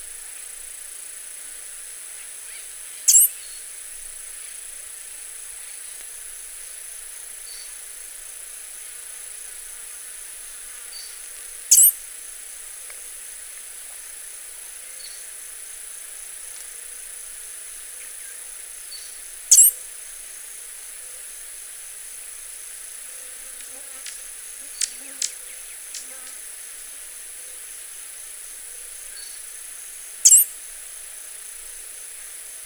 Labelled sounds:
Swallow Tanager (Tersina viridis)
- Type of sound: chamado